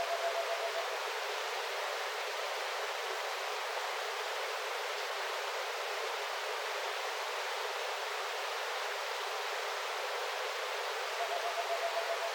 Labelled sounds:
White-throated Screech Owl (Megascops albogularis)
- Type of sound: song